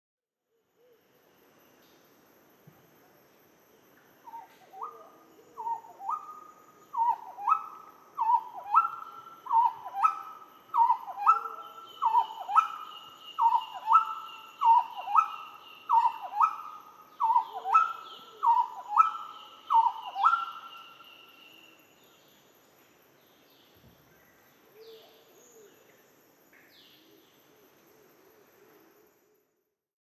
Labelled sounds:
New Guinea Friarbird (Philemon novaeguineae)
- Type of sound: song
- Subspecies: novaeguineae
- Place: near Marandan Weser, Batanta, Indonesia
- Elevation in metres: 30
- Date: 2019-08-24 07:30